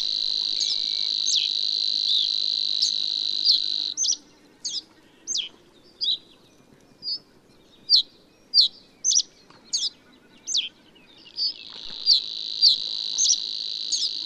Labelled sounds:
Savi's Warbler (Locustella luscinioides)
- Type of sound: song